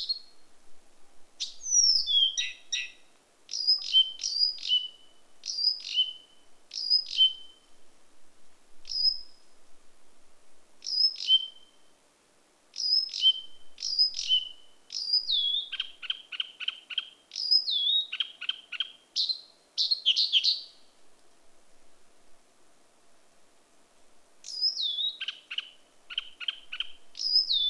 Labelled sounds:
Blyth's Reed Warbler (Acrocephalus dumetorum)